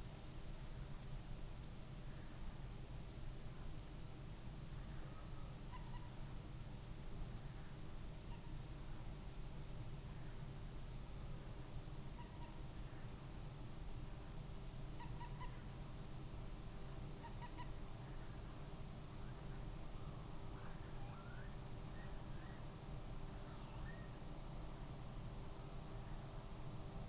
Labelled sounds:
Northern Lapwing (Vanellus vanellus)